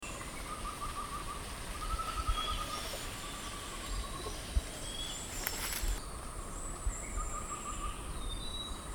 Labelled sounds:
Crescent-chested Babbler (Cyanoderma melanothorax)
- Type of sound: song
- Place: Bedugul, Tabanan, Bali, Indonesia
- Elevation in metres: 1400
- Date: 2015-09-27 10:00